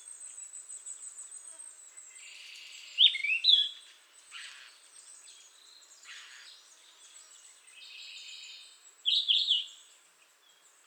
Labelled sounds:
Yellow-rumped Flycatcher (Ficedula zanthopygia)
- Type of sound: song